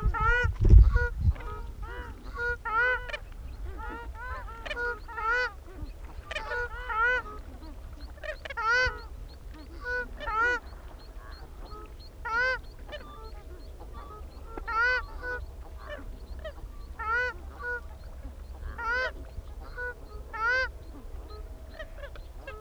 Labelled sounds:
South African Shelduck (Tadorna cana)
- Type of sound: call